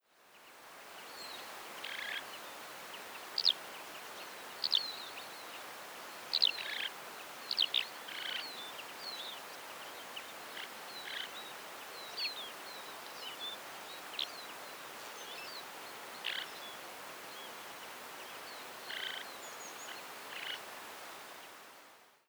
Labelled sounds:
Eurasian Skylark (Alauda arvensis)
- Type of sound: flight call
- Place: Sääre, Saaremaa Parish, Saare maakond, Estonia
- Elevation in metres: 0
- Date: 2021-10-12 07:30